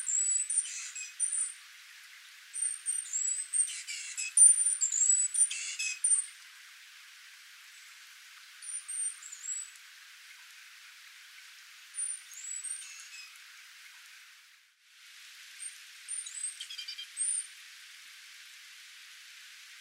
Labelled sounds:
Great Tit (Parus major)
- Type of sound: subsong